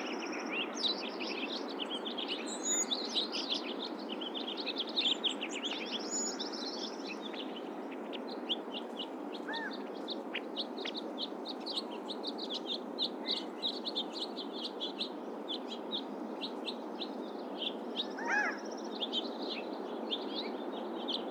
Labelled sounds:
California Quail (Callipepla californica)
- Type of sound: call